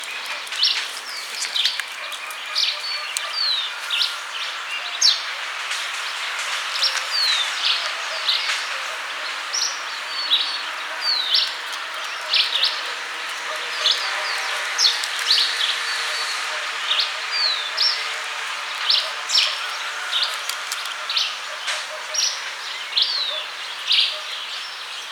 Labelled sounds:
Yellow-green Vireo (Vireo flavoviridis)
- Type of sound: song
- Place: Planes de Renderos, San Salvador Department, El Salvador
- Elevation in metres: 900
- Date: 2018-05-08 06:10